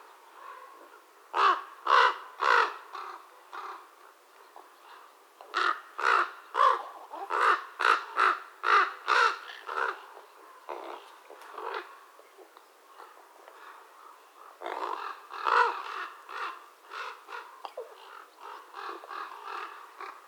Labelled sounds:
Northern Raven (Corvus corax)